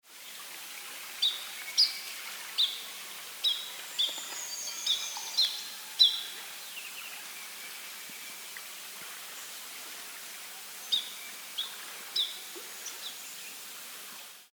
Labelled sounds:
Malagasy Green Sunbird (Cinnyris notatus)
- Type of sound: call
- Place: Andasibe, Perinet, Toamasina, Madagascar
- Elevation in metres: 950
- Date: 2019-08-27
- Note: distant recording